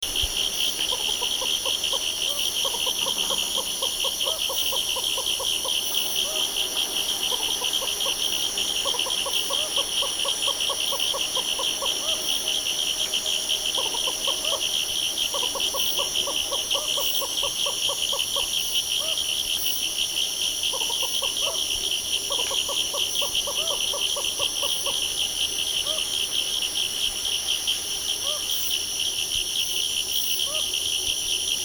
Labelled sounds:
Andaman Scops Owl (Otus balli)
- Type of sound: song
- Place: Mount Harriet, South Andaman, India
- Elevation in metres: 350
- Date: 2011-11-14
- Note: Bird did not show, called from very dense cover. One of at least 3 in the area